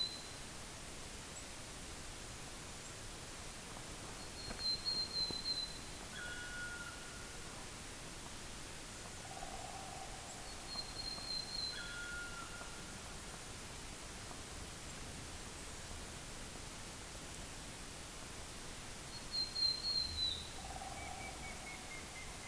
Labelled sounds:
Willow Tit (Poecile montanus)
- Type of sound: song